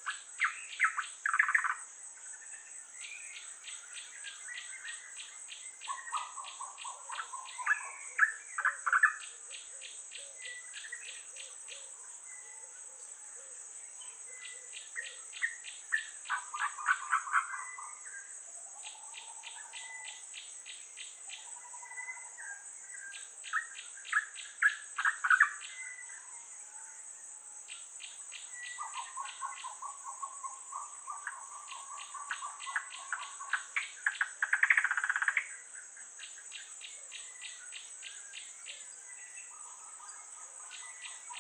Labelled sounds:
Western Nicator (Nicator chloris)
- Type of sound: song